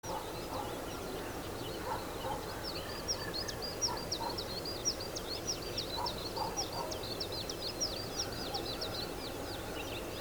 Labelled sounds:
Black Woodpecker (Dryocopus martius)
- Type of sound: call
- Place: Khonuu, Momskiy Natsional'nyy Ulus, Respublika Sakha (Yakutiya), Russian Federation
- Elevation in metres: 200
- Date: 2021-06-07 11:00